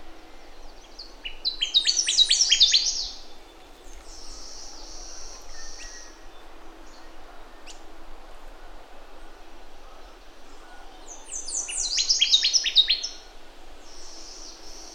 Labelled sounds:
Connecticut Warbler (Oporornis agilis)
- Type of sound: song